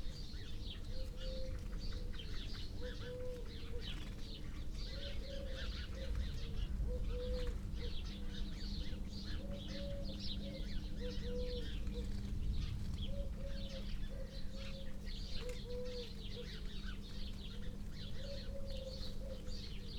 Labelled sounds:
Common Starling (Sturnus vulgaris)